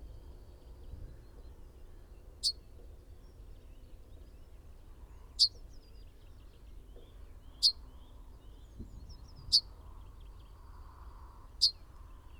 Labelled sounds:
Yellowhammer (Emberiza citrinella)